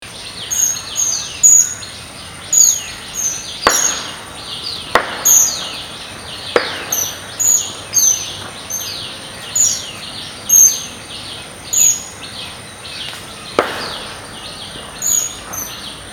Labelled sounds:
Oriental Dwarf Kingfisher (Ceyx erithaca)
- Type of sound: call, song
- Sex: female, male
- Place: Yeoor hills, Thane, Maharashtra, India
- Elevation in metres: 100
- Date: 2015-06-12 11:15